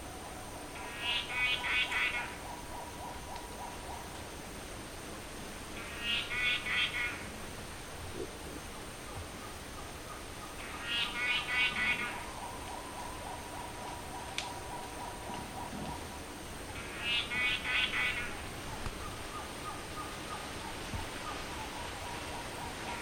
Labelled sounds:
Saffron-crested Tyrant-Manakin (Neopelma chrysocephalum)